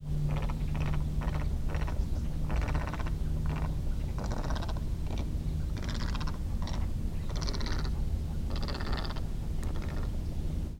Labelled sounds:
Great Egret (Ardea alba)
- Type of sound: alarm call
- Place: Gießen (near Hungen), Gießen, Hessen, Germany
- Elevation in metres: 130
- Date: 2020-11-29 12:00